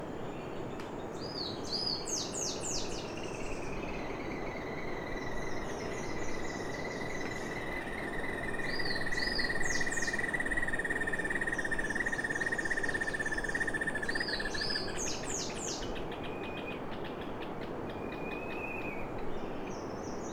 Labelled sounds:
Plain-brown Woodcreeper (Dendrocincla fuliginosa)
- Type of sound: song
- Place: Mindo, Pichincha, Ecuador
- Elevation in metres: 1200
- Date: 2011-04-23 06:28
- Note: sputtering song. same bird and recording session as XC118238. offered as separate cut because of the long time gap between deliveries